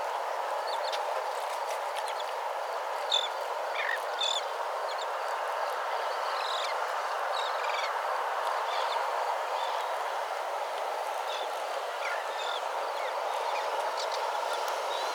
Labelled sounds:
Royal Tern (Thalasseus maximus)
- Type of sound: call